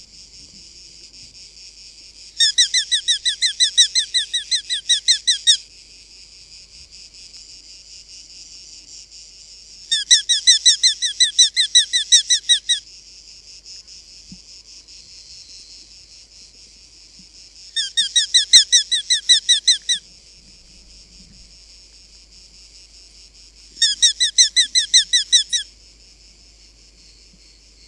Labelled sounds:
Eurasian Hobby (Falco subbuteo)
- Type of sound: flight call